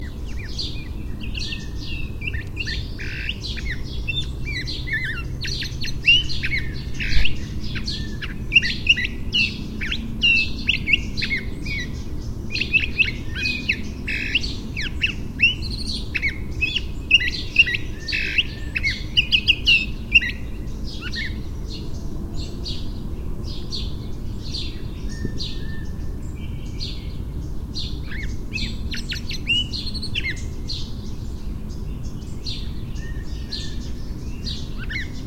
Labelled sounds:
Curve-billed Thrasher (Toxostoma curvirostre)
- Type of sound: song
- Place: Mx, Distrito Federal, Lomas de Bezares, Calle Colina, Mexico
- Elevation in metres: 2400
- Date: 2014-02-09 07:30
- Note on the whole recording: bird sitting on top of tree responding to another Curve-billed Thrasher in the far